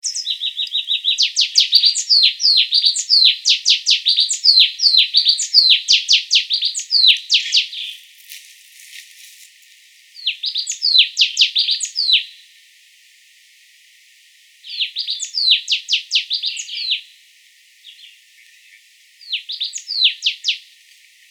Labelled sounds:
Striped Pipit (Anthus lineiventris)
- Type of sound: song
- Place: Gosho Park, Marondera, Zimbabwe
- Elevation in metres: 1700
- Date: 2018-05-30 14:00